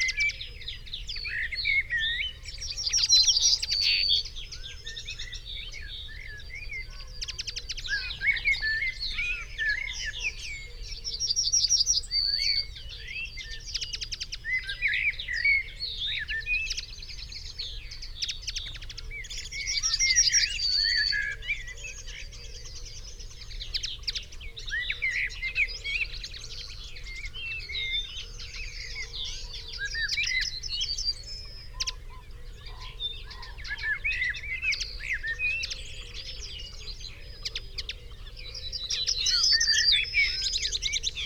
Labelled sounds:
Yellowhammer (Emberiza citrinella)
- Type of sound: song